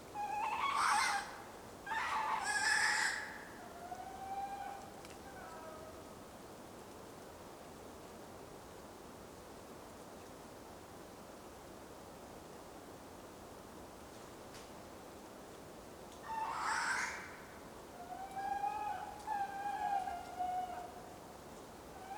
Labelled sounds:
Tawny Owl (Strix aluco)